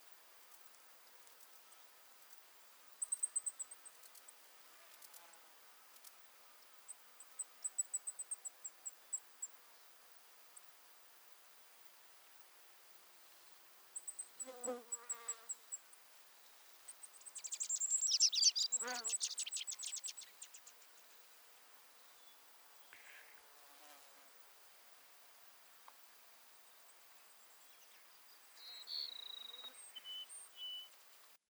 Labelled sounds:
Cassin's Sparrow (Peucaea cassinii)